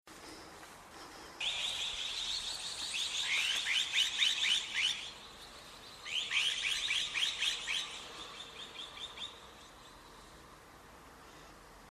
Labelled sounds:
Iberian Magpie (Cyanopica cooki)
- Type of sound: call, flight call
- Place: Ponta da Piedade (near Lagos), Lagos, Faro, Portugal
- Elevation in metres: 20
- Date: 2018-08-29 07:06